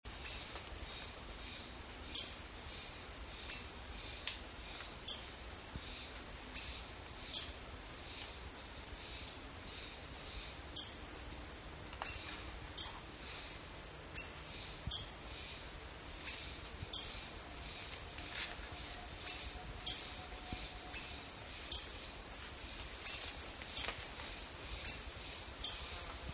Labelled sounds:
Napo Sabrewing (Campylopterus villaviscensio)
- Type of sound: call
- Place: Sector Colibrí, Cordillera del Cóndor (Zamora Chinchipe), Ecuador
- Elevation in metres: 1400
- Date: 2012-11-15 16:30
- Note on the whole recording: El ave permaneció perchada en una rama a unos dos metros del suelo y unos cinco metros al frente mío sin alejarse ni molestarse por mi presencia, cerca de este sitio se encontraba una quebrada en donde pude capturar el único individuo de esta especie en todo el tiempo de muestreo